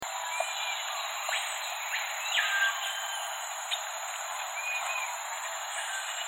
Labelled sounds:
Yellow-crowned Tyrannulet (Tyrannulus elatus)
- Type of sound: song
- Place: Presidente Figueiredo, Amazonas, Brazil
- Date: 2010-07-23 06:30